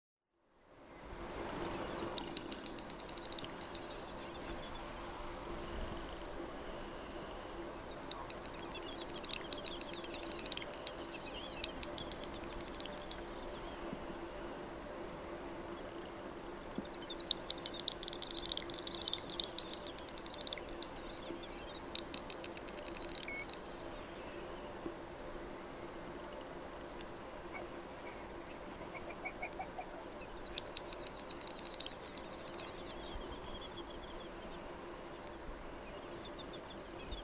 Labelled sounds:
Great Snipe (Gallinago media)
- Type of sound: lekking display
- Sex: male
- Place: Tynset, Hedmark, Norway
- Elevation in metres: 950
- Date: 2014-06-11 23:30